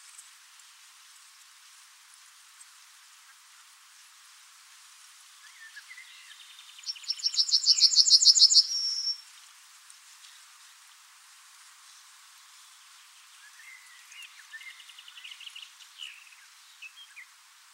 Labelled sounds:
Yellowhammer (Emberiza citrinella)
- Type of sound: song